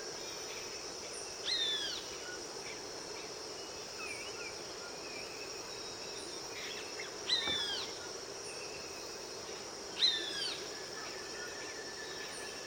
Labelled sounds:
Great Kiskadee (Pitangus sulphuratus)
- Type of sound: song